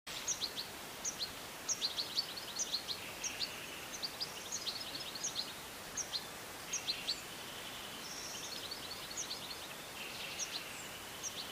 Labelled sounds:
European Goldfinch (Carduelis carduelis)
- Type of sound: begging call
- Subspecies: parva
- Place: observatorio del acebrón, el rocío, huelva, andalucía, Spain
- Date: 2015-05-26